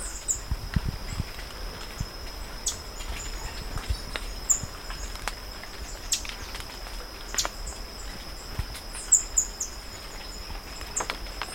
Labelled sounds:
Sira Tanager (Stilpnia phillipsi)
- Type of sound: call